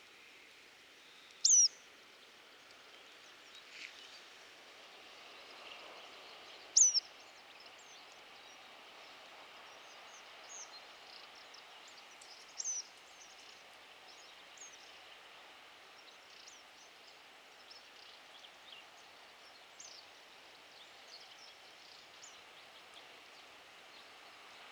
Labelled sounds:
Red-throated Pipit (Anthus cervinus)
- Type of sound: flight call
- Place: Rogliano, Haute-Corse, Corse, France
- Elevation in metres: 0
- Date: 2023-04-30 09:00